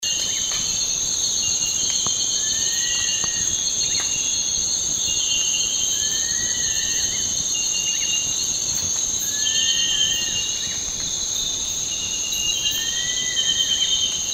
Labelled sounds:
Rufous-tailed Flatbill (Ramphotrigon ruficauda)
- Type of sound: song
- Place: San Lorenzo, Loreto, Peru
- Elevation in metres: 160
- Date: 2013-06-20 06:00